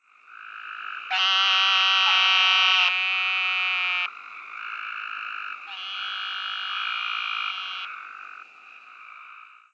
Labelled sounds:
Eastern Narrow-mouthed Toad (Gastrophryne carolinensis)
- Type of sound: advertisement call
- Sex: male
- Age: adult
- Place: Chidester, Ouachita County, Arkansas, United States
- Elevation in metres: 80
- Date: 2015-05-24 21:27